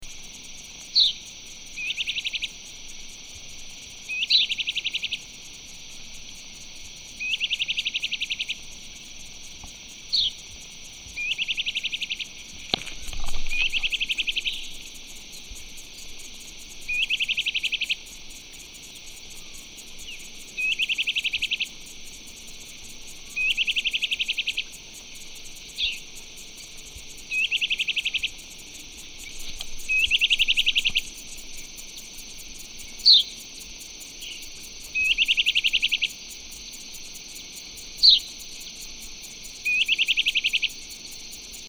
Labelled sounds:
Bran-colored Flycatcher (Myiophobus fasciatus)
- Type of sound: flight call, song
- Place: Monte Alegre, Telêmaco Borba, Paraná, Brazil
- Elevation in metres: 850
- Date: 2012-03-26 16:30
- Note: FNJV 29456 - Casa da Floresta